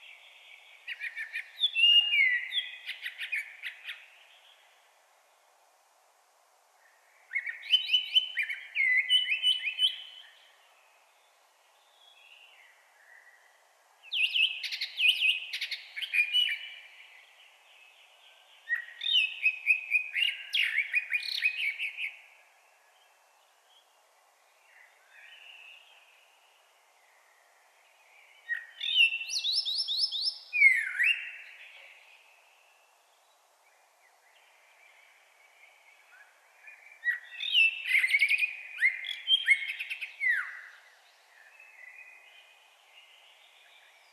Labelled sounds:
Chinese Blackbird (Turdus mandarinus)